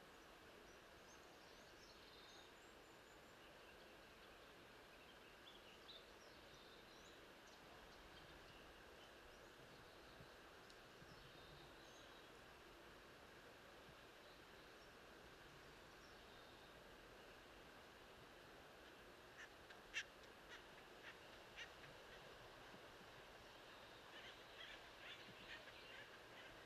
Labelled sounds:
Acorn Woodpecker (Melanerpes formicivorus)